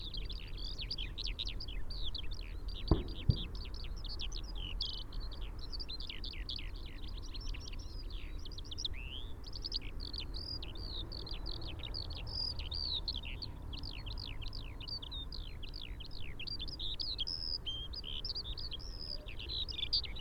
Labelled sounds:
Eurasian Skylark (Alauda arvensis)
- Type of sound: song
- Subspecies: arvensis
- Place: Ryedale District (near Helperthorpe), North Yorkshire, England, United Kingdom
- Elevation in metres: 90
- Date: 2018-03-14 07:27